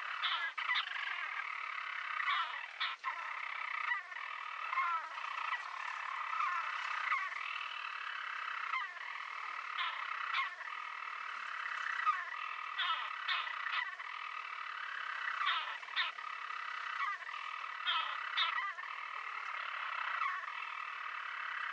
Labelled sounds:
European Storm Petrel (Hydrobates pelagicus)